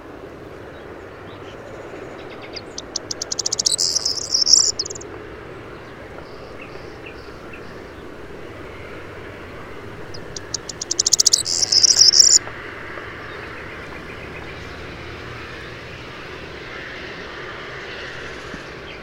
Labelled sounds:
Corn Bunting (Emberiza calandra)
- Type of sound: song